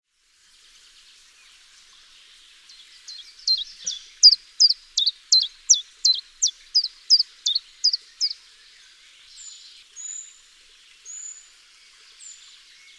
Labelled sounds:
Common Chiffchaff (Phylloscopus collybita)
- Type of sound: song
- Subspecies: collybita
- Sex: male
- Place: Gmina Bircza (near Bircza), przemyski, Województwo podkarpackie, Poland
- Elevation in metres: 280
- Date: 2017-03-22 10:00